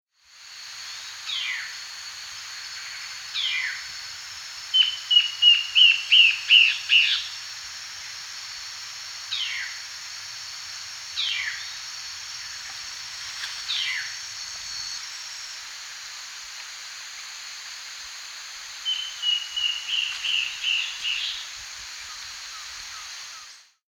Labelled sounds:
Peruvian Warbling Antbird (Hypocnemis peruviana)
- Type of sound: call, song
- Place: Reserva Natural Palmarí, Río Javarí, Amazonas, Brazil
- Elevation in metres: 50
- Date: 2010-08-10 8:00